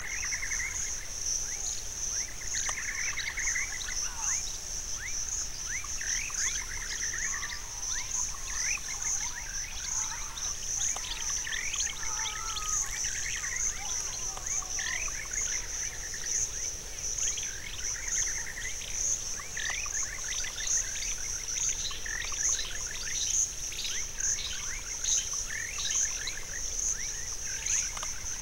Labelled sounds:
Least Nighthawk (Chordeiles pusillus)